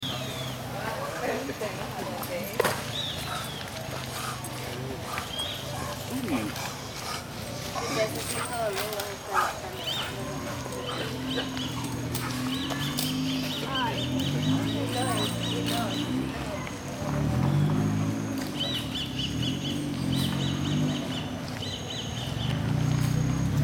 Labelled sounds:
Roadside Hawk (Rupornis magnirostris)
- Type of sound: el r. magnirostris sobrevolaba la zona emitiendo un reclamo como de alarma o par
- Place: San Salvador, San Salvador, San Salvador, El Salvador
- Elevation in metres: 900
- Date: 2014-10-05 08:30
- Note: Minutos antes se había observado en la zona un grupo de Cathartes aura en comportamiento migratorio. Lamentablemente, había contaminación auditiva (personas en el parque y automóviles)